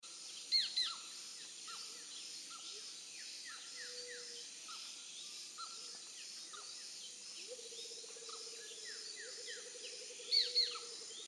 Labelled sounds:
Grey-capped Flycatcher (Myiozetetes granadensis)
- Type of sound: call
- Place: Jose Ballivian, La Paz Department, Bolivia
- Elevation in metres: 260
- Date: 2015-12-04 06:30
- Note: Double-note calls at beginning and end of recording. Part of dawn chorus at edge of oxbow lagoon